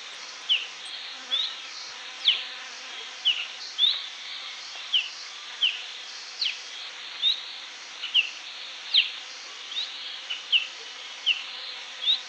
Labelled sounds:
Red-capped Cardinal (Paroaria gularis)
- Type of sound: dawn song